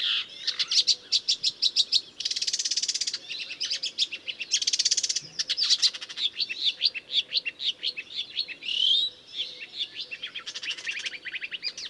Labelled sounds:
Woodchat Shrike (Lanius senator)
- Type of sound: song